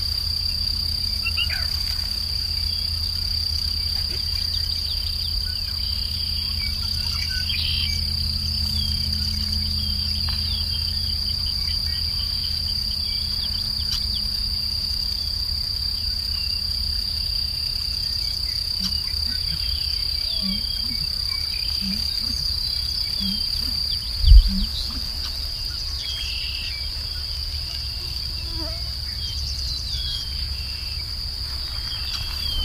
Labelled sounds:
Black Rail (Laterallus jamaicensis)
- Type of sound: song
- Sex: male
- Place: NE 170th Ave., Big Salt Marsh, Quivira National Wildlife Refuge, Stafford County, Kansas, United States
- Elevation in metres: 550
- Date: 2017-06-03 21:00
- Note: Calls once at beginning of recording. Recorded with iPhone SE, amplification used in Audacity. Same bird as XC383622